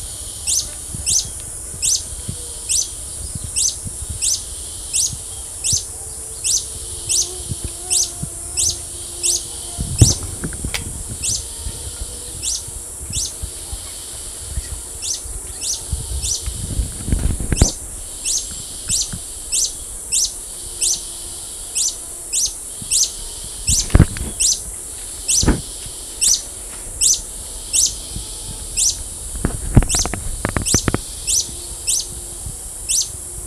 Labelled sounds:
Long-billed Hermit (Phaethornis longirostris)
- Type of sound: song